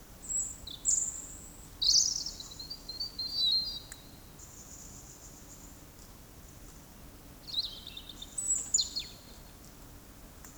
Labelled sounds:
European Robin (Erithacus rubecula)
- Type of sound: song
- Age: adult
- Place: Dresden, Sachsen, Germany
- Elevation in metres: 110
- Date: 2022-01-23 07:17